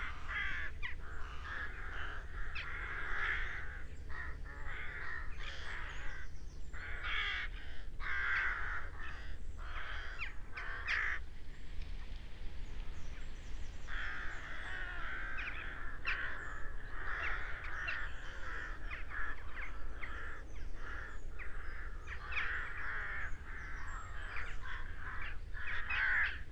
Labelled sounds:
Rook (Corvus frugilegus)